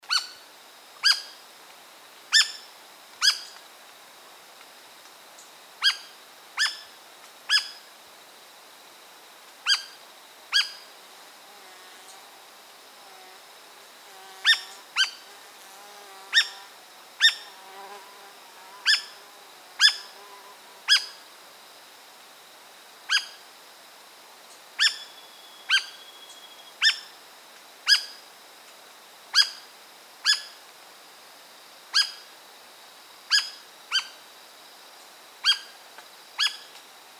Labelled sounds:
White-eared Myza (Myza sarasinorum)
- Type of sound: call
- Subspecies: pholidota
- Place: Wolo, Kolaka Regency, South East Sulawesi, Indonesia
- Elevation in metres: 2000
- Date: 2018-09-18 10:00